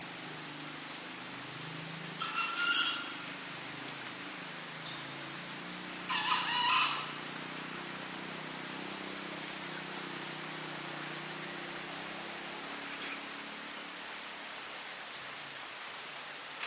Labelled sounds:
Green Junglefowl (Gallus varius)
- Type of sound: song
- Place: Pintumas, Alor Island, Indonesia
- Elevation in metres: 40
- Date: 2012-08-09 08:00